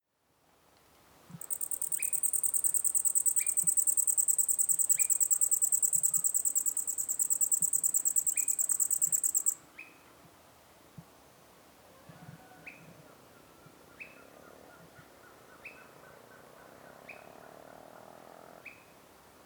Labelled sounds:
Gilded Sapphire (Hylocharis chrysura)
- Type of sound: song
- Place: Jardin Botanico Santa Cruz, Bolivia
- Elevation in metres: 400
- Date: 2015-09-12 16:00